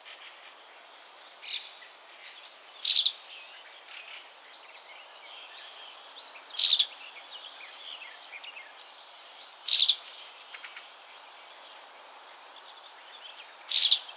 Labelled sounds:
White Wagtail (Motacilla alba)
- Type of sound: song